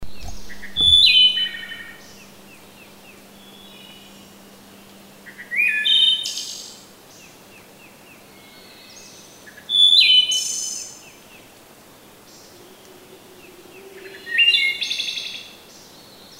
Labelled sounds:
Wood Thrush (Hylocichla mustelina)
- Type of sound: song
- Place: Schoolhouse Gap Trail, Great Smoky Mountains National Park, Tennessee, United States
- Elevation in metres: 500
- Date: 2010-05-09
- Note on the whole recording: Wonderful acoustics in this little wooded gorge, seemed incredibly loud